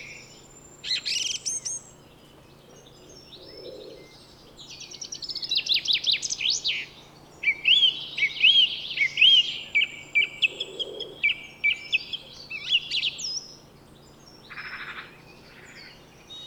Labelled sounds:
Song Thrush (Turdus philomelos)
- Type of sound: song